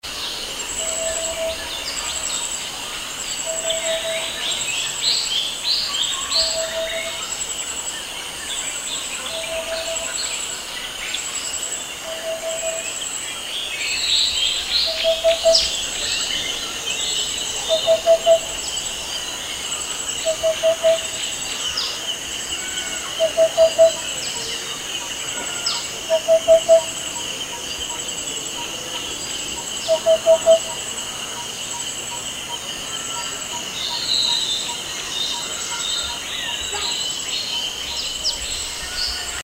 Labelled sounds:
Tropical Boubou (Laniarius major)
- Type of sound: song
- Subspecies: major
- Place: Mankon Sacred Forest, Mankon, Cameroon
- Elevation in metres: 1300
- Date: 2012-04-03